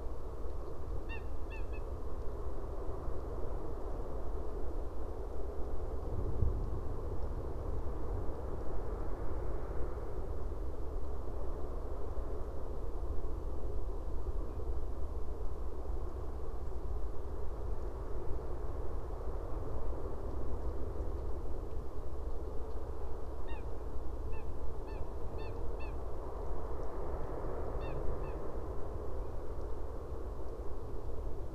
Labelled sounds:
Eurasian Coot (Fulica atra)